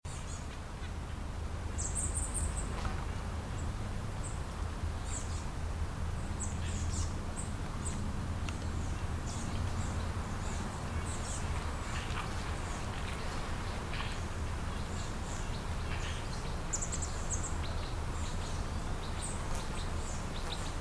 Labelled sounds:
Chestnut-backed Chickadee (Poecile rufescens)
- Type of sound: call
- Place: Rocky Point Bird Observatory, Metchosin, Vancouver Island, BC, Canada
- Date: 2012-08-06 11:33